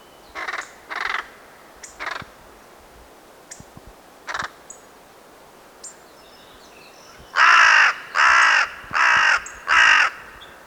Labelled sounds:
Carrion Crow (Corvus corone)
- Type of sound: call
- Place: Rechka Mishiha village at Baikal Ringing Station, Tankhoy, Irkutsk, Russian Federation
- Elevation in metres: 461
- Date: 2018-05-26 06:41